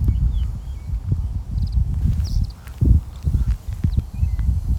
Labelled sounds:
Lapland Longspur (Calcarius lapponicus)
- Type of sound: flight call
- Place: Griffith Park (near Los Angeles), Los Angeles County, California, United States
- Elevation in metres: 260
- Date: 2024-02-04 06:30